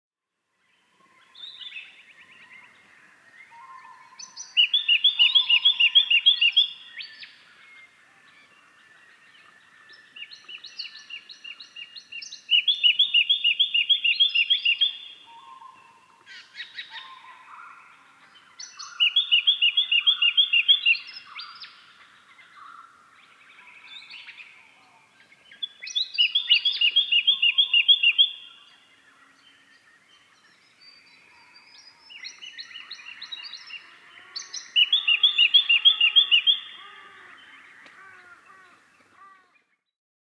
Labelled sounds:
Jacky Winter (Microeca fascinans)
- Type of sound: song
- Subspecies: fascinans
- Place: The Pilliga, New South Wales, Australia
- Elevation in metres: 320
- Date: 2020-06-27 08:30